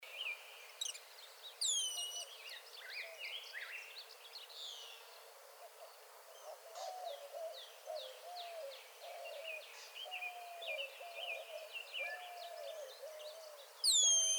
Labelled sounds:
Rose-throated Becard (Pachyramphus aglaiae)
- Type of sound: call
- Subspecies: albiventris
- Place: Puente San Nicolas, Carretera 16-La Colorada a Yécora, Sonora, Mexico
- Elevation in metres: 600
- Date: 2006-07-12 09:10
- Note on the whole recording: quality improves toward end